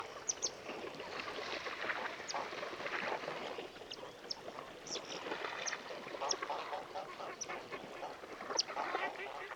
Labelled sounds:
Citrine Wagtail (Motacilla citreola)
- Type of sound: alarm call, flight call
- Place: Durgun, Khovd, Mongolia
- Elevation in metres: 1200
- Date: 2022-09-03 09:00